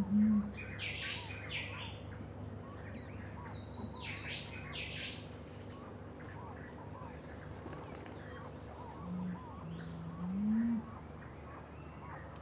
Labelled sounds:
Crestless Curassow (Mitu tomentosum)
- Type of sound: song